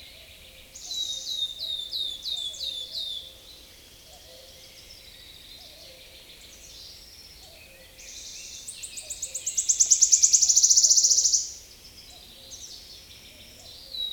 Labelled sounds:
Wood Warbler (Phylloscopus sibilatrix)
- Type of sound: song